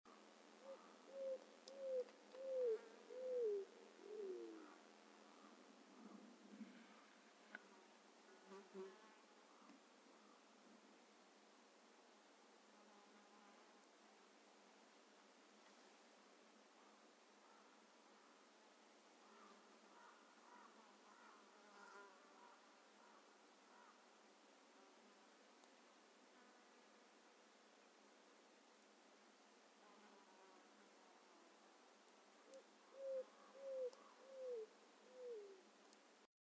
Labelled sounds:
Greater Roadrunner (Geococcyx californianus)
- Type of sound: song
- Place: Paradise Cemetery, Chiricahua Mountains, Cochise County, Arizona, United States
- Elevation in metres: 1600
- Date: 2012-04-01 08:31
- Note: second recording of this individual; two songs